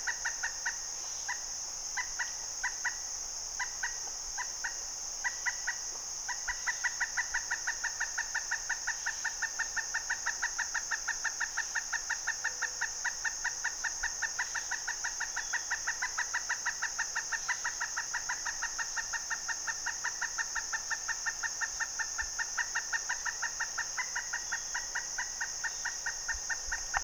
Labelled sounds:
Pileated Woodpecker (Dryocopus pileatus)
- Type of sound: call